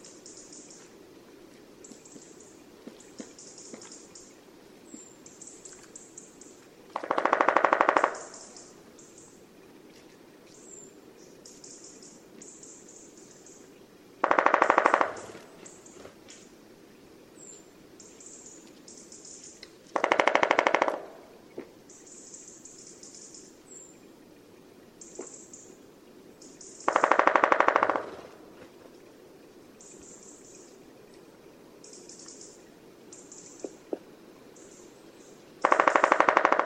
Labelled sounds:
Eurasian Three-toed Woodpecker (Picoides tridactylus)
- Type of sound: drumming